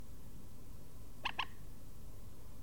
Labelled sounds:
Common Moorhen (Gallinula chloropus)
- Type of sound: flight call, nocturnal flight call
- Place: Great Britain (near Hunmanby), North Yorkshire, England, United Kingdom
- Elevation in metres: 60
- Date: 2021-04-02 01:12